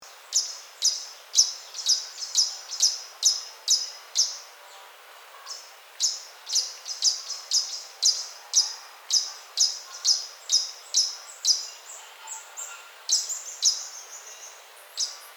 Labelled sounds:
Brown Violetear (Colibri delphinae)
- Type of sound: song
- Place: El 18, Valle del Cauca, Colombia
- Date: 2008-07-17 10:00